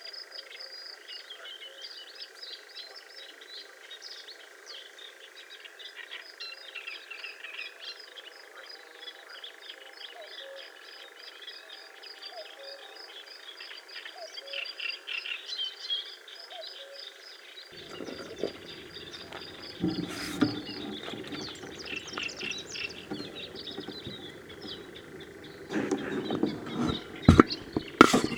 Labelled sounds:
European Nightjar (Caprimulgus europaeus)
- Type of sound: song